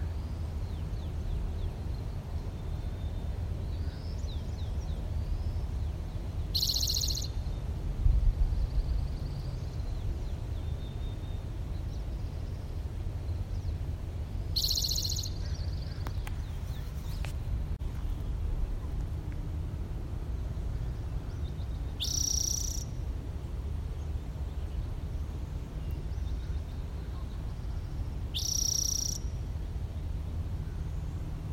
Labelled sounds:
Spotted Towhee (Pipilo maculatus)
- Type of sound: song